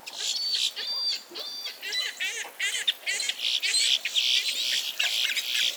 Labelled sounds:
Ring-billed Gull (Larus delawarensis)
- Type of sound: call
- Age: adult
- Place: Joe Overstreet Rd, Lake Kissimmee, Osceola County, Florida, United States
- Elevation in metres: 20
- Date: 2020-02-05 16:30
- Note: Single bird perched on a piling of a boat dock